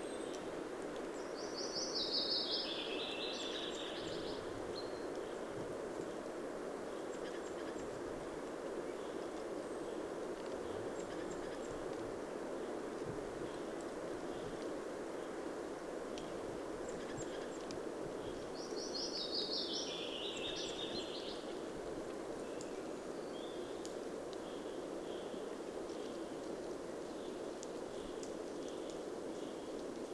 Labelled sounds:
Stock Dove (Columba oenas)
- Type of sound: song